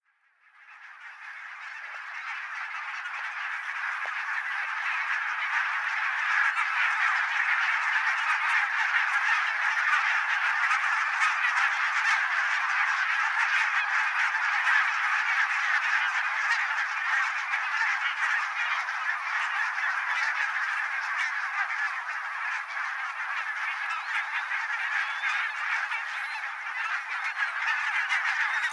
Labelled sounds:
Barnacle Goose (Branta leucopsis)
- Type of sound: call
- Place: Schiermonnikoog, Schiermonnikoog, Friesland, Netherlands
- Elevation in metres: 0
- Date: 2018-03-09 13:30
- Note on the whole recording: big flock of about 1500 birds